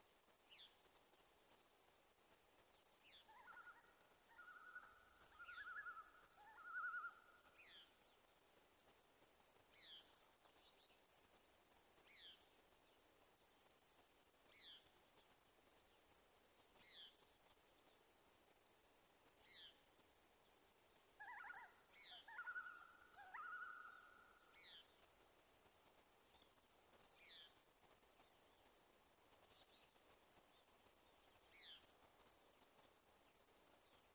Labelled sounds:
Common Loon (Gavia immer)
- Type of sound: call